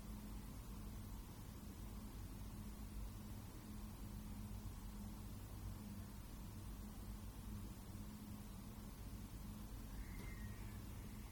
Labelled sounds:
Common Blackbird (Turdus merula)
- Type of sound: song